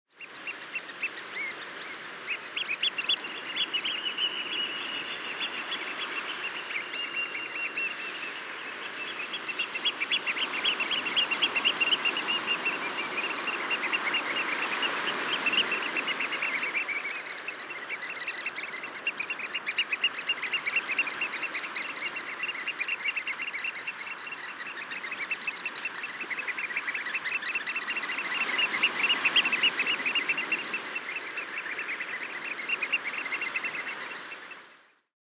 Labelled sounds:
African Oystercatcher (Haematopus moquini)
- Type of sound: call
- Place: Langebaan, Western Cape, South Africa
- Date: 2017-09-25 07:00